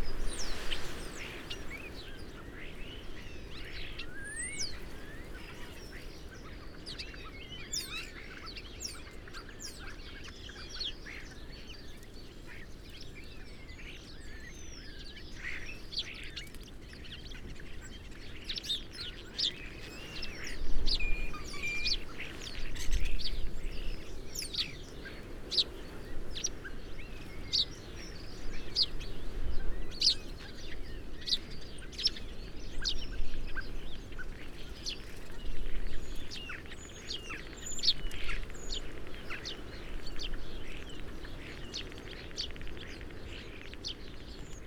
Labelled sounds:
Common Starling (Sturnus vulgaris)
- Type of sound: call